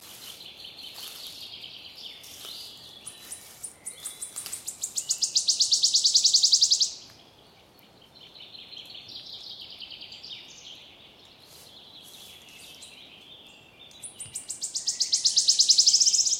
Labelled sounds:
Wood Warbler (Phylloscopus sibilatrix)
- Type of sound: song
- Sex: male
- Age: adult
- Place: Vouillé, Vienne, Nouvelle-Aquitaine, France
- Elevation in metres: 140
- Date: 2020-05-17 10:00
- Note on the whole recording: Mixed forest (mainly oaks and beeches). Same bird as XC603675